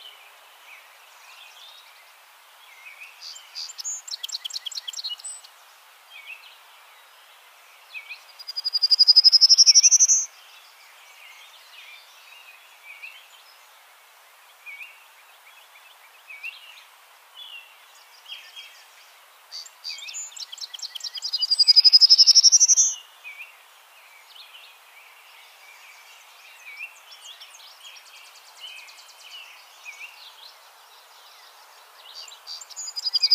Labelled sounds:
Prairie Warbler (Setophaga discolor)
- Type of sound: song